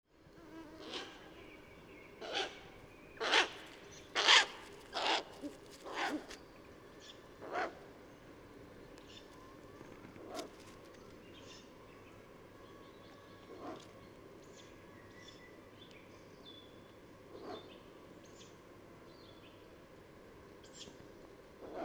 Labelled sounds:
Ural Owl (Strix uralensis)
- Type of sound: begging call, call
- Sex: female, male
- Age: juvenile
- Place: Filipstad, Värmlands län, Sweden
- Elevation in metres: 140
- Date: 2018-06-01 22:51